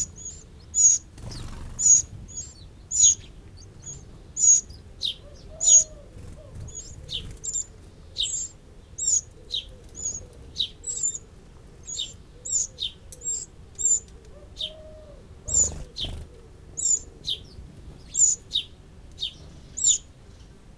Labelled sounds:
Eurasian Wren (Troglodytes troglodytes)
- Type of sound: call